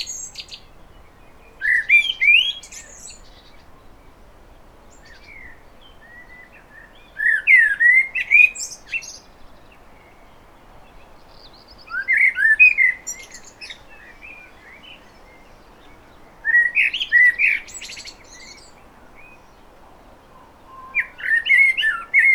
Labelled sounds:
Common Blackbird (Turdus merula)
- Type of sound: song